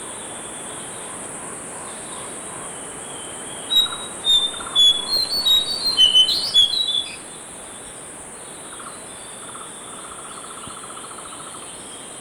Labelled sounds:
Lesser Shortwing (Brachypteryx leucophris)
- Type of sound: song
- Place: Gunung Gede National Park, Java, Indonesia
- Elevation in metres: 1500
- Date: 1996-04-03